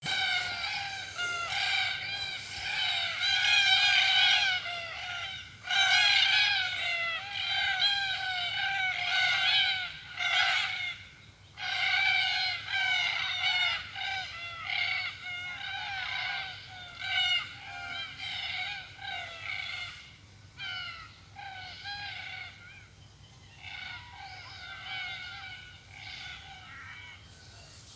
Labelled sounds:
Red-tailed Black Cockatoo (Calyptorhynchus banksii)
- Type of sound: flight call
- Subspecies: banksii
- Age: adult
- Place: Leanyer, City of Darwin, Northern Territory, Australia
- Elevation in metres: 10
- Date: 2022-05-27 18:04